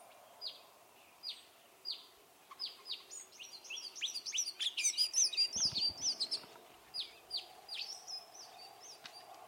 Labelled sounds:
Malachite Sunbird (Nectarinia famosa)
- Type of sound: call
- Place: Grahamstown, Western District, Eastern Cape, South Africa
- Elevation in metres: 600
- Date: 2016-08-09 07:30
- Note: Bird seen calling from a tall bush and then flying overhead while still calling